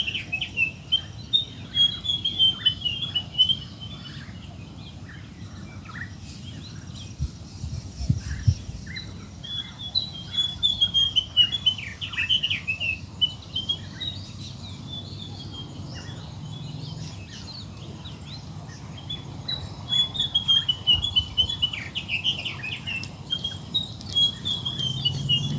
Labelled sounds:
Northern Fantail (Rhipidura rufiventris)
- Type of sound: dawn song